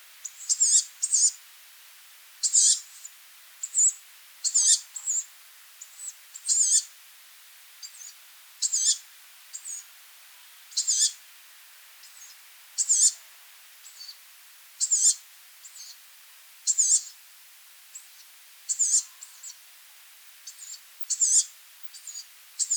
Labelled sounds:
Tawny Owl (Strix aluco)